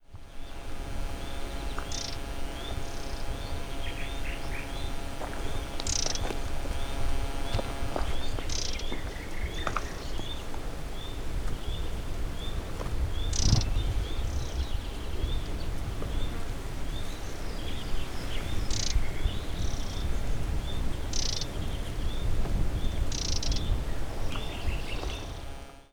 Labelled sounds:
Moltoni's Warbler (Curruca subalpina)
- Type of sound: call
- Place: Serra de Tramuntana (near Escorca), Illes Balears, Illes Balears, Spain
- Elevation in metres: 750
- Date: 2017-06-19 19:00